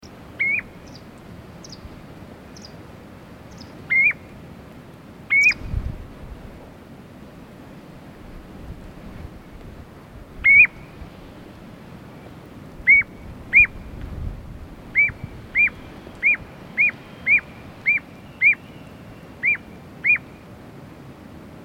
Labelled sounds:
Common Ringed Plover (Charadrius hiaticula)
- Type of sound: alarm call
- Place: Laukvik, Lofoten, Nordland, Norway
- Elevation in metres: 5
- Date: 2010-06-23 9:00